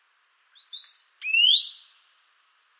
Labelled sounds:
Chestnut-capped Piha (Lipaugus weberi)
- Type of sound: song
- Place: RNA Arrierito Antioqueño, Anorí, Antioquia, Colombia
- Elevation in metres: 1800
- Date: 2017-01-04 13:30